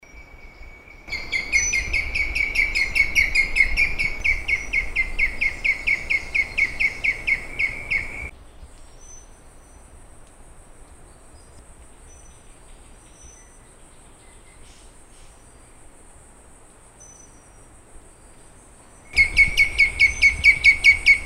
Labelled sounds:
Madagascar Wood Rail (Mentocrex kioloides)
- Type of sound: call
- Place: Chez Arol, Masoala NP, Madagascar
- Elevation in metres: 200
- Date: 2013-12-07 10:30